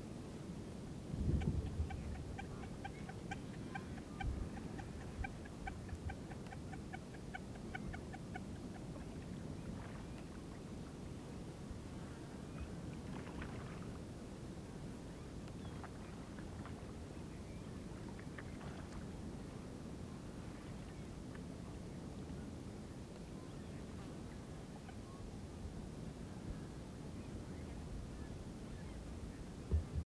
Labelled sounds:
American Coot (Fulica americana)
- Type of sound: call